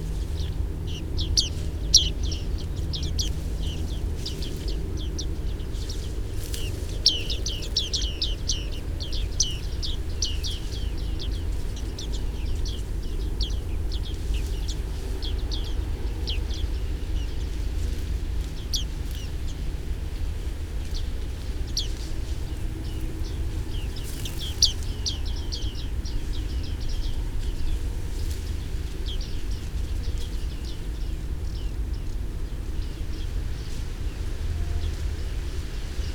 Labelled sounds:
Bearded Reedling (Panurus biarmicus)
- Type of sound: call